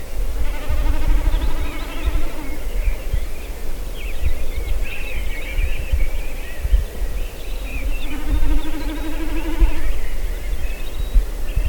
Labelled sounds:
Common Snipe (Gallinago gallinago)
- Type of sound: song
- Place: Nová Pec, Prachatice, Jihočeský kraj, Czech Republic
- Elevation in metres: 750
- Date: 2018-04-15 05:00